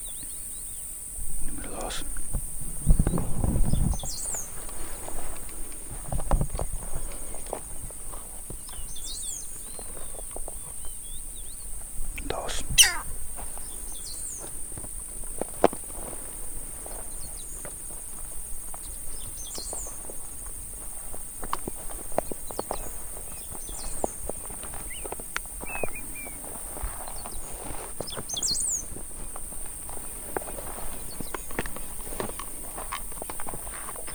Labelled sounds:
Ibera Seedeater (Sporophila digiacomoi)
- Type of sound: song